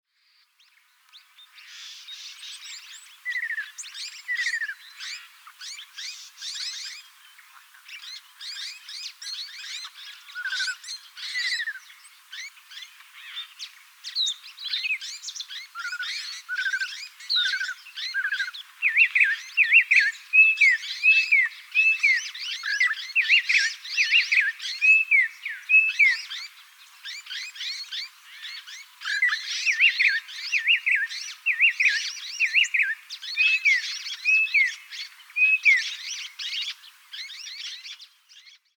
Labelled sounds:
Bare-eyed Thrush (Turdus tephronotus)
- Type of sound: song
- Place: Tsavo West National Park, Kenya
- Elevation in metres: 650
- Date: 2017-04-03 09:30
- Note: All my recordings of this species on this location/time are the same bird